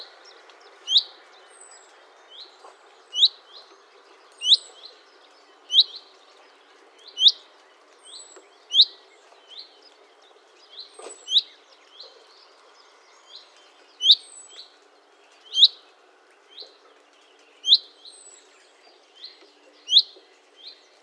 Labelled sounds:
Common Chaffinch (Fringilla coelebs)
- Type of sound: call
- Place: Parking - National Nature Reserve Beauguillot (near Sainte-Marie-du-Mont), Manche, Normandy, France
- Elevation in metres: 0
- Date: 2024-03-06 09:34